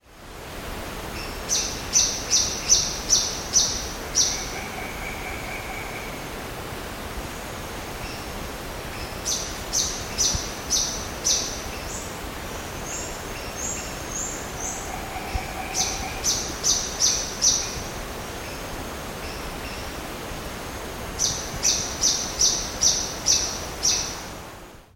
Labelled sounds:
Brown Violetear (Colibri delphinae)
- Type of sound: song
- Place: La Escalera, Bolívar, Venezuela
- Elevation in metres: 1400
- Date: 2015-02-11 08:00